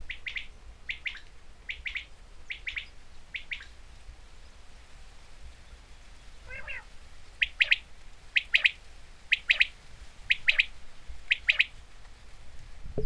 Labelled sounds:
Common Quail (Coturnix coturnix)
- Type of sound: song
- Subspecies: conturbans
- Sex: male
- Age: adult
- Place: Porto das Cinco Ribeiras, Angra do Heroísmo, Azores, Portugal
- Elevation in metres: 20
- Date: 2023-07-24 18:37